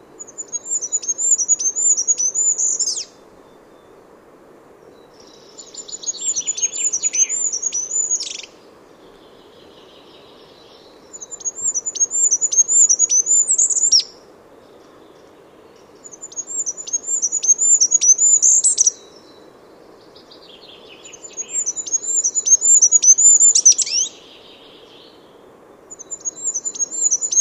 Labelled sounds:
Goldcrest (Regulus regulus)
- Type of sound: song